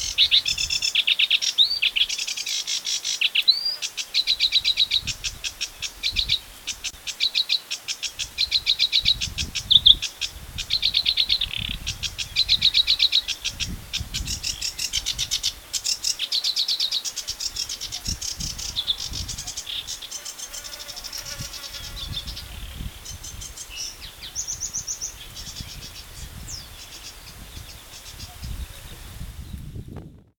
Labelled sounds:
Sedge Warbler (Acrocephalus schoenobaenus)
- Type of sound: song